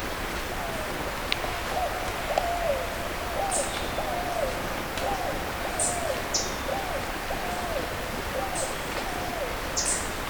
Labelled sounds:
Plain Pigeon (Patagioenas inornata)
- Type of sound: call
- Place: Rabo de Gato, Independencia, Dominican Republic
- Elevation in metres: 400
- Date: 2013-11-03 07:55
- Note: Recorded along a riparian corridor with broadleaf forest. File modifications: cropped at both ends and amplified by a factor of four. Equipment: Olympus LS-10 & Sennheiser MKE-400 microphone